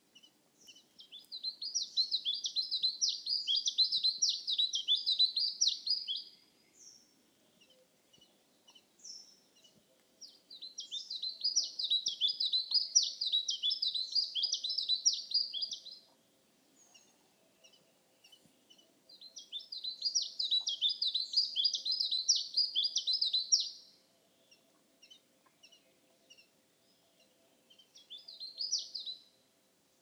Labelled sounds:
Common Chiffchaff (Phylloscopus collybita)
- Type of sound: song
- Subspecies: tristis
- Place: Vsevolodo-Blagodatskoye, Gorod Severoural'sk, Sverdlovskaya oblast', Russian Federation
- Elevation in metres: 180
- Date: 2018-06-08 07:00